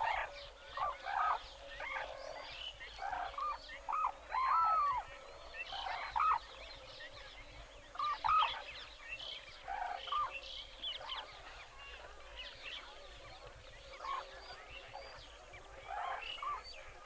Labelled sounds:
Sarus Crane (Antigone antigone)
- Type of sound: call